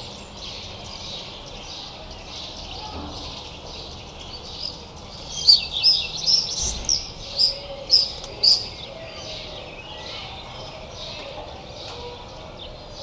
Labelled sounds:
Common Swift (Apus apus)
- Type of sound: flight call